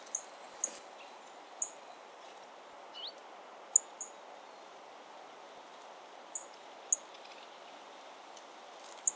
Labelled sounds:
Rustic Bunting (Emberiza rustica)
- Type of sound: call
- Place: Sönnerstgrundet, Umeå, Västerbottens län, Sweden
- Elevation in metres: 0
- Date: 2018-08-18 08:00